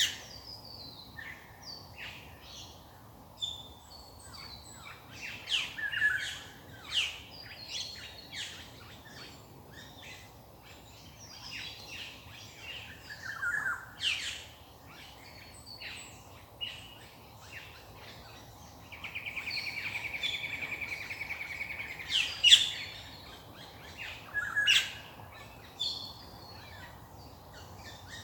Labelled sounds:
Australasian Figbird (Sphecotheres vieilloti)